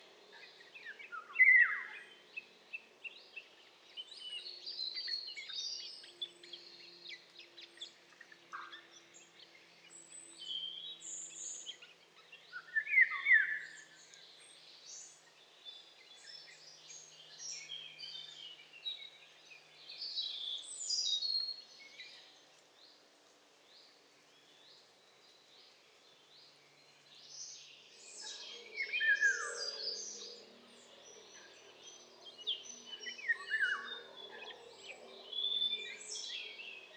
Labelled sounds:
Eurasian Golden Oriole (Oriolus oriolus)
- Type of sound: song
- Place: Rochefort-en-Yvelines, Yvelines, Île-de-France, France
- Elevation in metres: 110
- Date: 2020-05-16 21:00